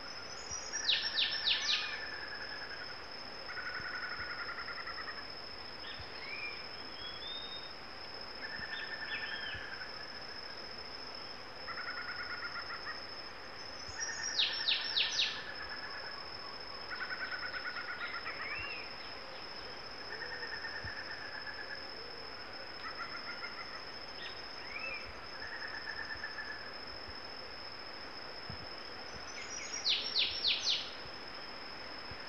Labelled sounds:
Flavescent Warbler (Myiothlypis flaveola)
- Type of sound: call